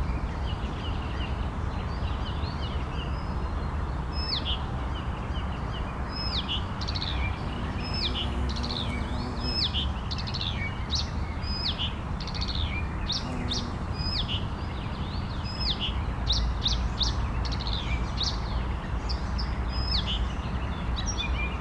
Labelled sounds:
Blyth's Reed Warbler (Acrocephalus dumetorum)
- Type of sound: song